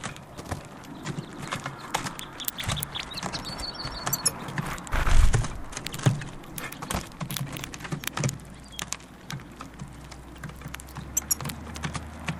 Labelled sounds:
European Goldfinch (Carduelis carduelis)